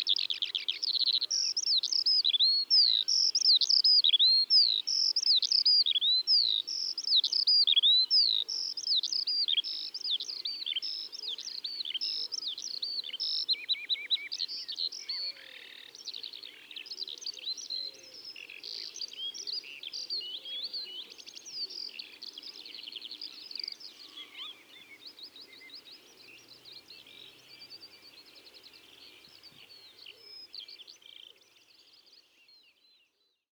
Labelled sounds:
Eurasian Skylark (Alauda arvensis)
- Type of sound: song